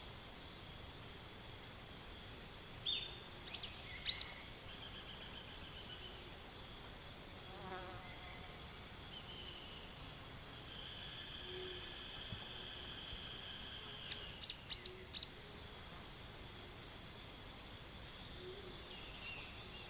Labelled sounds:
Golden-crowned Flycatcher (Myiodynastes chrysocephalus)